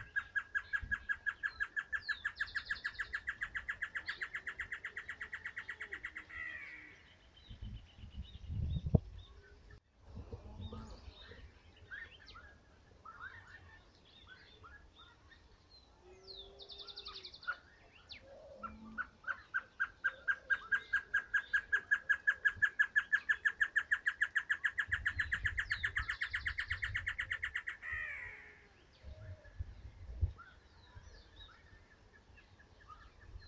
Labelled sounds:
Great Antshrike (Taraba major)
- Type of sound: song